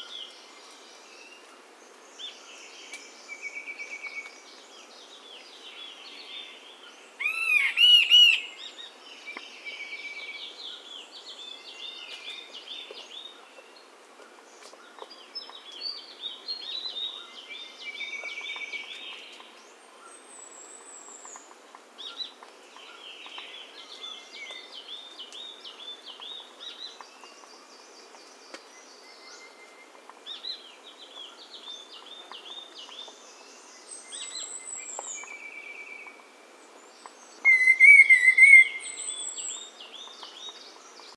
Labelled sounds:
Cachar Wedge-billed Babbler (Stachyris roberti)
- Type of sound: song